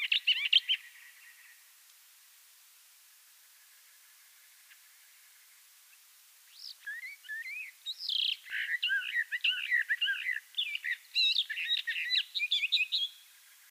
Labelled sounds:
Grey Thrasher (Toxostoma cinereum)
- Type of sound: song